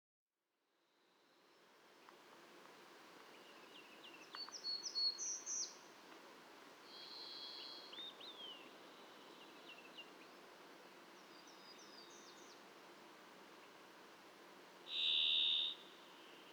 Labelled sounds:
Townsend's Warbler (Setophaga townsendi)
- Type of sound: song
- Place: Kenai NP, Alaska, United States
- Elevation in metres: 1500
- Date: 2017-06-18 09:14